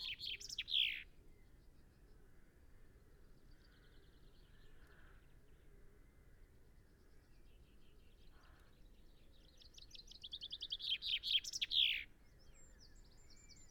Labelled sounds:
Common Chaffinch (Fringilla coelebs)